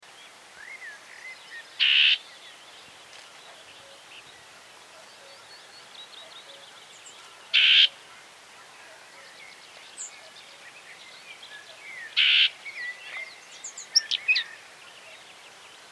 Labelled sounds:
Common Whitethroat (Curruca communis)
- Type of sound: song
- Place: Dwingelderveld, Drenthe, Netherlands
- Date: 2009-05-07